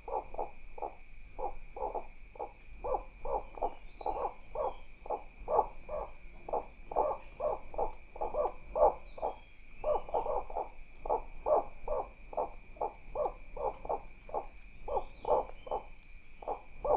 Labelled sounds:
Rote Boobook (Ninox rotiensis)
- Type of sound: song